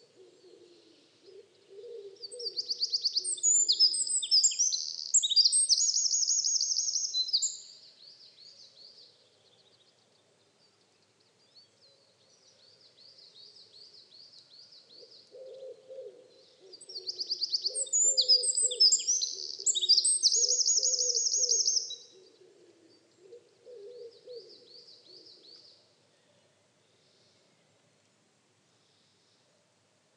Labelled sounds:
Eurasian Wren (Troglodytes troglodytes)
- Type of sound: song